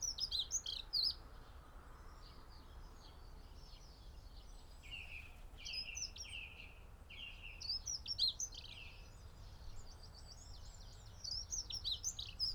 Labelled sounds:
Dunnock (Prunella modularis)
- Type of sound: song